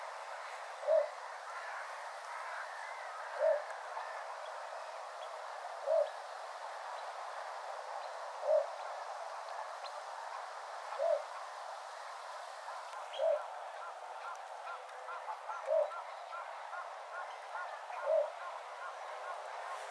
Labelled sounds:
Little Bittern (Ixobrychus minutus)
- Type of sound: song
- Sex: male
- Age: adult
- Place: Buytenpark dgp, Zoetermeer, ZH, Netherlands
- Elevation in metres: 0
- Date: 2021-05-29 19:00